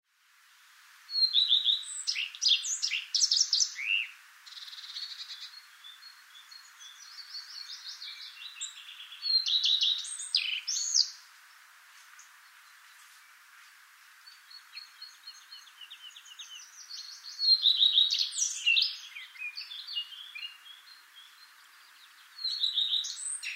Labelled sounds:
Common Redstart (Phoenicurus phoenicurus)
- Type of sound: song
- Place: Oude Rijs, Meijendel, Wassenaar, ZH, Netherlands
- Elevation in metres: 4
- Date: 2013-05-27 07:45
- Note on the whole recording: Not the same as XC135181 but the same spot as XC103804, recorded last year. [52.115, 4.338]